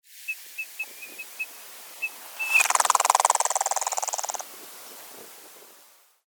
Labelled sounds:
Spotted Nothura (Nothura maculosa)
- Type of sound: song
- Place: Puente Barral-Saladillo, Buenos Aires, Argentina
- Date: 2006-02-17